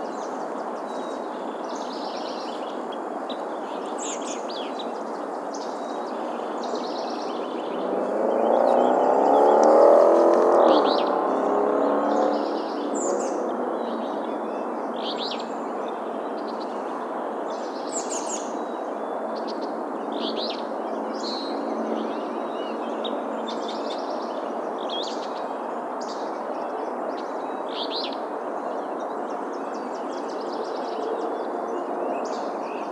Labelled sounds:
Alder Flycatcher (Empidonax alnorum)